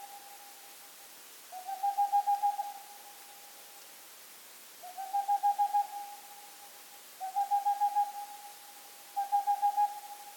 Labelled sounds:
Boreal Owl (Aegolius funereus)
- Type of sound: song